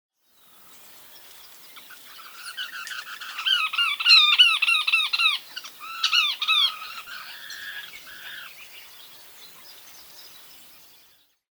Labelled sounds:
Cassin's Kingbird (Tyrannus vociferans)
- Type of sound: call
- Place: Rudnick Drive, Jamul, San Diego County, California, United States
- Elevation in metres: 700
- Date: 2021-04-24 07:49
- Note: pair interacted